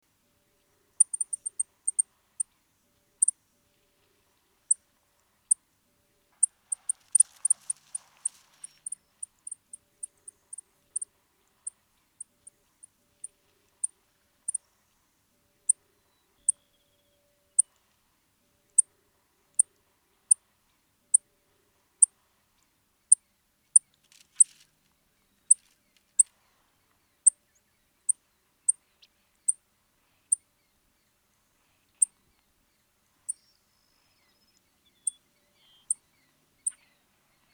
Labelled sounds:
Cassin's Sparrow (Peucaea cassinii)
- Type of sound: call
- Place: Caddoa, Bent Co., Colorado, United States
- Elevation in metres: 1200
- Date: 2014-04-27 08:00